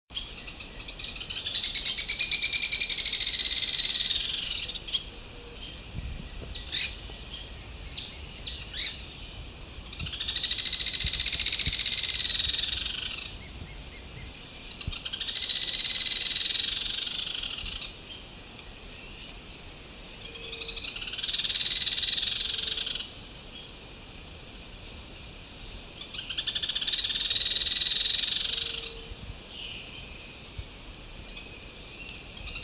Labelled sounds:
Buff-browed Foliage-gleaner (Syndactyla rufosuperciliata)
- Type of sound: call, song
- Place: Patrimônio Regina (Fragmento Reginão), Londrina - PR, Brazil
- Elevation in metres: 600
- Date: 2011-05-12 09:19